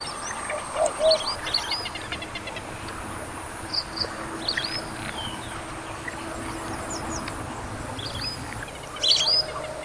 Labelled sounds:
Lesser Whistling Duck (Dendrocygna javanica)
- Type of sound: call, flight call
- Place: Sigiriya forest, Sri Lanka
- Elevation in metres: 200
- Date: 2014-12-10 16:00